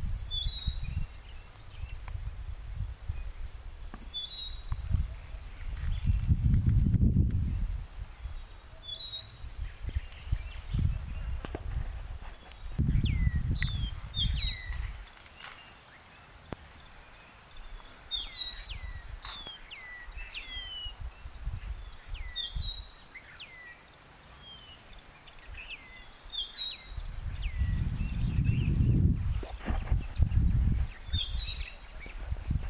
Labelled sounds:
Rufous-naped Lark (Mirafra africana)
- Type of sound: call